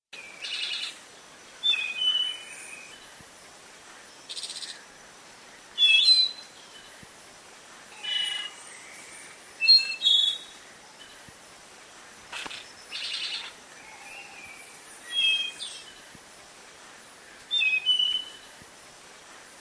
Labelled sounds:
Speckled Nightingale-Thrush (Catharus maculatus)
- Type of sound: song
- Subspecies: maculatus
- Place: Milpe, Pichincha, Ecuador
- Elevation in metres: 1200
- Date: 2014-11-08 09:30
- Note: In secondary forest. Low down in the understory